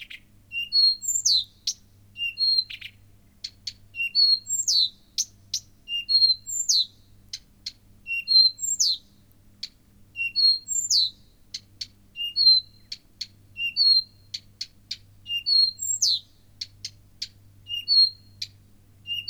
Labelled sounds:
Blyth's Reed Warbler (Acrocephalus dumetorum)